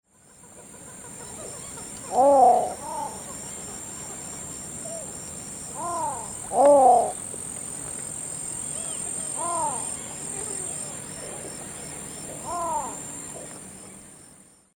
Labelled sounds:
Least Bittern (Ixobrychus exilis)
- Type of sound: call
- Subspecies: limoncochae
- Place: Sucumbíos: Limoncocha, Ecuador
- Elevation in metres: 255